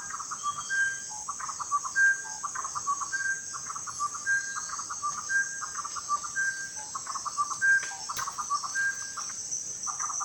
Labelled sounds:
Song Wren (Cyphorhinus phaeocephalus)